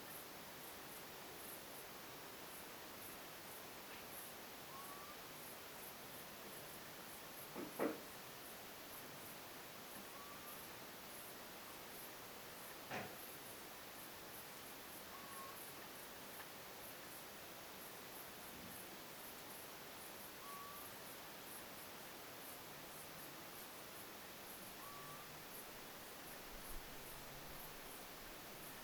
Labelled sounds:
Little Owl (Athene noctua)
- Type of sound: call